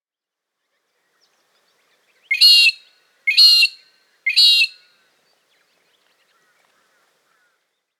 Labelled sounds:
Magpie-lark (Grallina cyanoleuca)
- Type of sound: song
- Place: Tibooburra, New South Wales, Australia
- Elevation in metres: 180
- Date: 2016-09-06 07:30